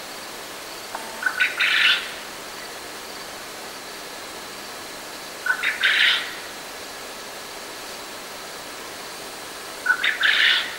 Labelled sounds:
Japanese Quail (Coturnix japonica)
- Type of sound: call
- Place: Naisey-les-Granges, Doubs, Bourgogne Franche-Comté, France
- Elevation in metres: 480
- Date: 2016-06-01 22:30
- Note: Recorded by a friend at the edge of a barn at night. Bird or mammal?